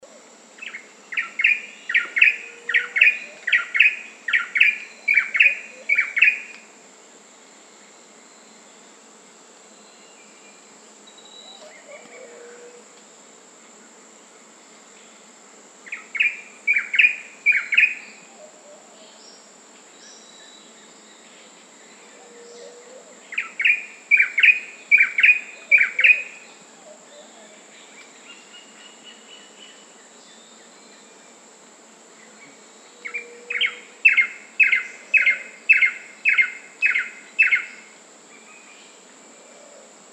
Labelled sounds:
Grey Wren (Cantorchilus griseus)
- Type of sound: song
- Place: Brazil Reserva Natural Palmarí, Rio Javarí, AM, Brazil
- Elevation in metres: 50
- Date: 2007-12-24 07:47